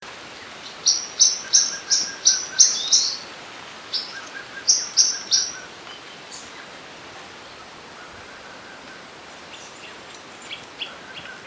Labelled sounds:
Tropical Pewee (Contopus cinereus)
- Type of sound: song
- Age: adult
- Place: Goiânia, Goiás, Fazenda Lageado, Brazil
- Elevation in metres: 900
- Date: 2021-07-07 10:43